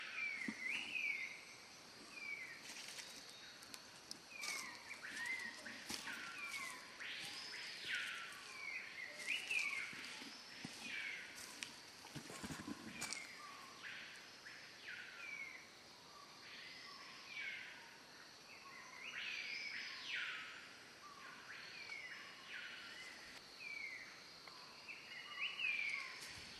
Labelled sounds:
Slate-colored Grosbeak (Saltator grossus)
- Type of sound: song
- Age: adult
- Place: Trilha de águas claras - Serra dos Carajás, Pará, Brazil
- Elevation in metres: 400
- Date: 2023-09-09 7:50
- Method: in the hand